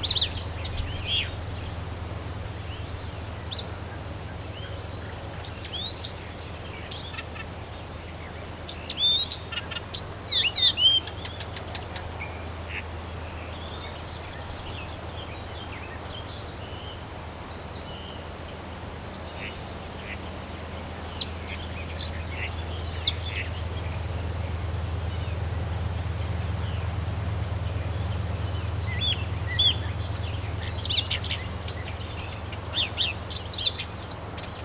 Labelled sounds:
Blyth's Reed Warbler (Acrocephalus dumetorum)
- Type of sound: song